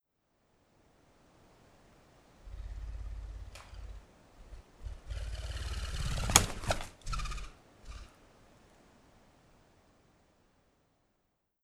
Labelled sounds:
Hazel Grouse (Tetrastes bonasia)
- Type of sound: wing flutter
- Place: Stor-Bränntjärnmyran, Vindeln Municipality, Västerbottens län, Sweden
- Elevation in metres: 220
- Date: 2021-10-11 06:00